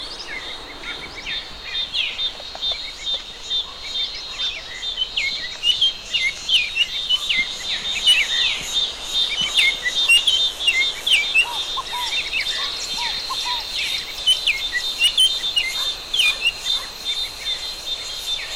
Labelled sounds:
Yellow Oriole (Icterus nigrogularis)
- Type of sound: song
- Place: Posada Puente de Piedra, Falcon, Venezuela
- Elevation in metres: 0
- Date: 1997-07-05 09:00
- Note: ID certainty 100%. (Archiv. tape 60 side B track 18 seq. B)